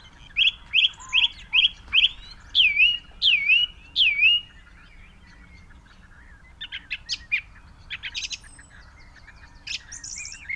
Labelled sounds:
Song Thrush (Turdus philomelos)
- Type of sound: song